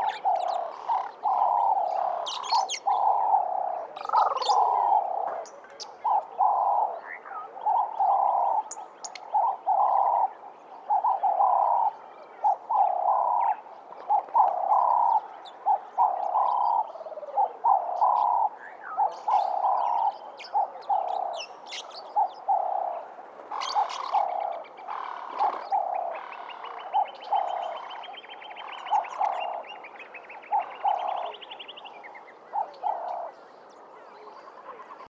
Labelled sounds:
Ring-necked Dove (Streptopelia capicola)
- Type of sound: song